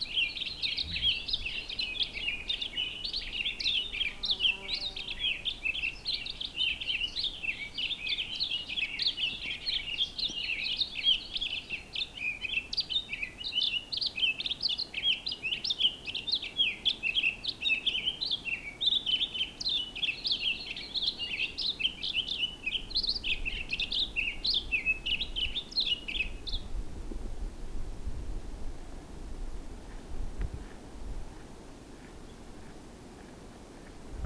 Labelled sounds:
Townsend's Solitaire (Myadestes townsendi)
- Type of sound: song